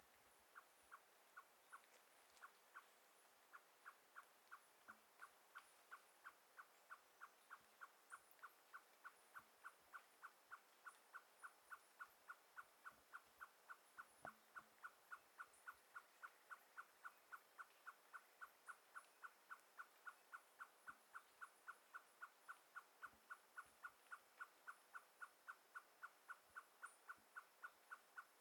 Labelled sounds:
Blackish Tapaculo (Scytalopus latrans)
- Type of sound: song
- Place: Villamaría, Caldas, Colombia
- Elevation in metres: 2900
- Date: 2020-03-12 17:00